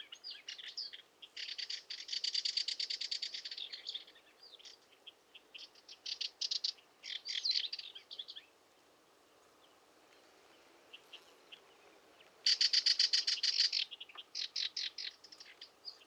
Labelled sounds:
Sardinian Warbler (Curruca melanocephala)